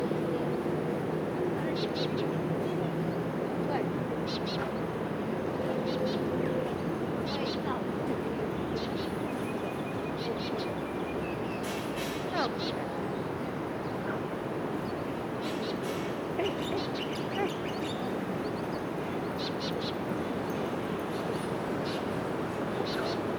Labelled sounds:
Eurasian Tree Sparrow (Passer montanus)
- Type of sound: call
- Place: Taiwan (near Taipei), Taipei City, Taiwan
- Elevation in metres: 10
- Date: 2021-03-25 17:35